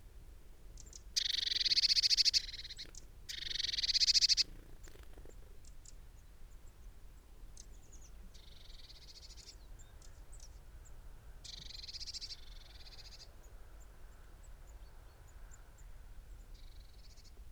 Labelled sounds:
Eurasian Blue Tit (Cyanistes caeruleus)
- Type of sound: call
- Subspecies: obscurus
- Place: Ryedale District (near Helperthorpe), North Yorkshire, England, United Kingdom
- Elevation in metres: 80
- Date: 2022-01-25 08:50